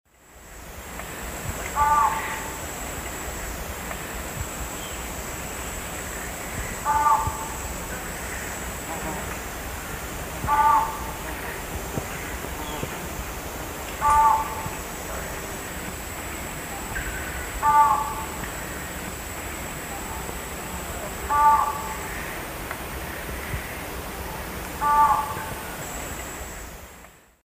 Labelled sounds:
Broad-billed Motmot (Electron platyrhynchum)
- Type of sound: song
- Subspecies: pyrrholaemum
- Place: Sucumbíos: 'Sacha Lodge', n bank Río Napo, Ecuador
- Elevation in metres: 220
- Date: 1995-04-05